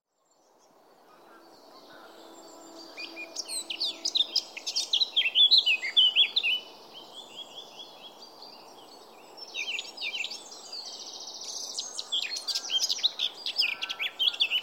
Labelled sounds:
Eurasian Blackcap (Sylvia atricapilla)
- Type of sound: song
- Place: Broadland (near Strumpshaw), Norfolk, England, United Kingdom
- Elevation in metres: 0
- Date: 2017-04-05 09:00